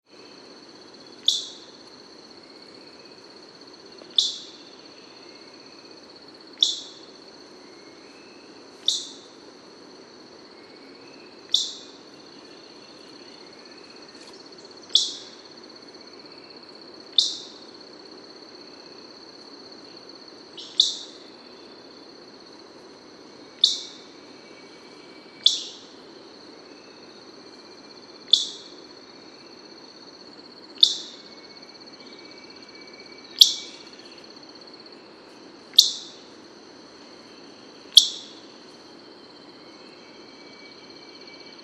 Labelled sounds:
Lesser Melampitta (Melampitta lugubris)
- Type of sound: call
- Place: Arfak Mountains, Vogelkop, Papua, Indonesia
- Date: 2009-07-29